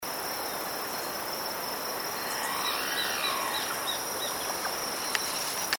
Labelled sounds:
Wattled Guan (Aburria aburri)
- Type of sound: song
- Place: Pava Negra Nature Reserve - Florencia, Caquetá., Colombia
- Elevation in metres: 1400
- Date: 2021-01-25 15:30